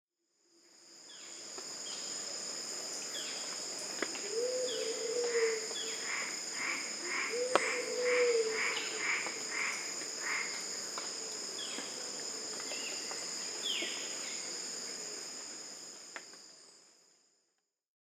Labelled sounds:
Grey-headed Fruit Dove (Ptilinopus hyogastrus)
- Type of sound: song
- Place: Weda, Central Halmahera, North Maluku, Indonesia
- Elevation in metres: 80
- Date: 2019-09-01 08:30